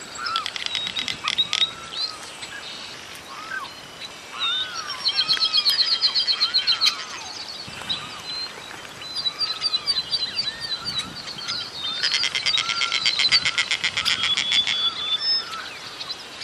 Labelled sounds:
Snail Kite (Rostrhamus sociabilis)
- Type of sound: flight call, song
- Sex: male
- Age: adult
- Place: Mostardas, Rio Grande do Sul, Brazil
- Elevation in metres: 10
- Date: 2021-11-09 7:21